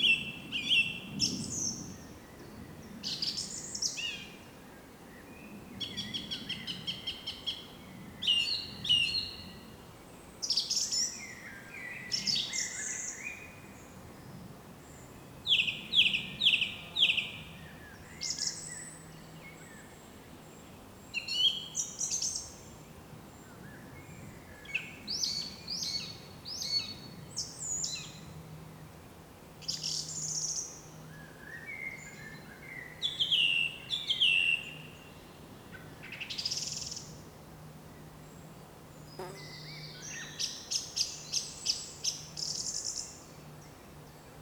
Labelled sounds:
Song Thrush (Turdus philomelos)
- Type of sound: song